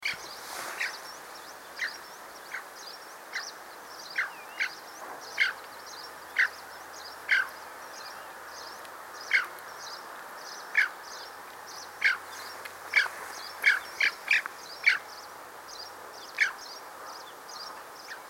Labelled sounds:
Verreaux's Monal-Partridge (Tetraophasis obscurus)
- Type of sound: call
- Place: near Huayanzi tunnel, Balang Shan, Sichuan, China
- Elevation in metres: 3500
- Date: 2014-07-15 08:11
- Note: Adult bird calling actively while walking alongside slope just below the road (near tunnel entrance). Recorded with internal microphone of Edirol R09-HR. Same bird as XC268136 and XC268139